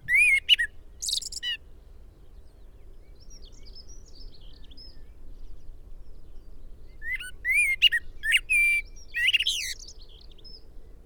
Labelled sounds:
Common Blackbird (Turdus merula)
- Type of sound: song